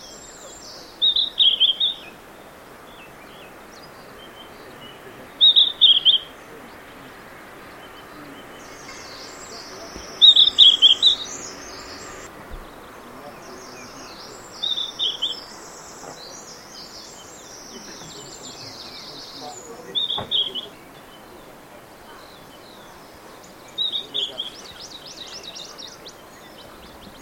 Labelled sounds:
Himalayan Bluetail (Tarsiger rufilatus)
- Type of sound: song
- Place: Gaodianzi, Rilong, Sichuan, China
- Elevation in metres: 3500
- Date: 2015-06-07 08:30